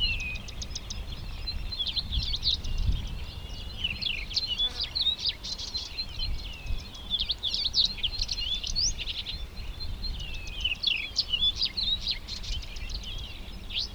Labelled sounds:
Melodious Lark (Mirafra cheniana)